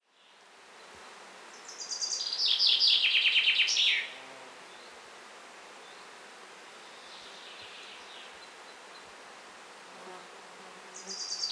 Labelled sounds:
Common Chaffinch (Fringilla coelebs)
- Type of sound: song
- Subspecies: coelebs
- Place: Saint-Julien-en-Beauchêne, Hautes-Alpes, Provence-Alpes-Côte d'Azur, France
- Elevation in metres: 1300
- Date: 2015-07-18 09:30
- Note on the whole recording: High-pass filter (750Hz, 6dB)